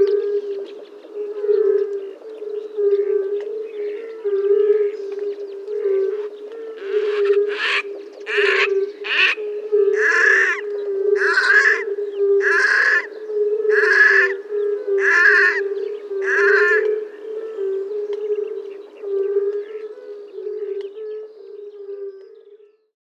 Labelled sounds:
Red-necked Grebe (Podiceps grisegena)
- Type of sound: song